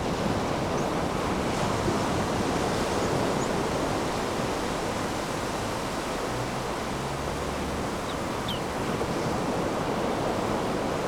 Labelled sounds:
Ruddy Turnstone (Arenaria interpres)
- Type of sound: call